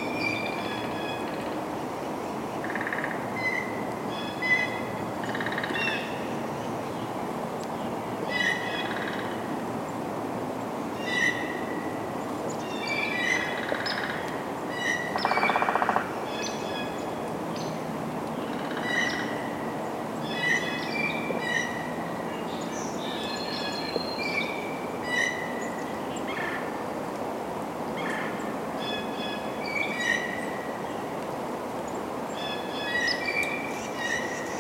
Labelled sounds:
Blue Jay (Cyanocitta cristata)
- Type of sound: song